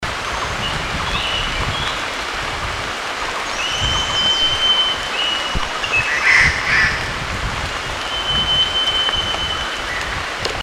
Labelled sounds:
Green Cochoa (Cochoa viridis)
- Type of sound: call
- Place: Nganglam, Samdrup Jongkhar, Bhutan
- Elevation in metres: 550
- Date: 2019-02-10 07:30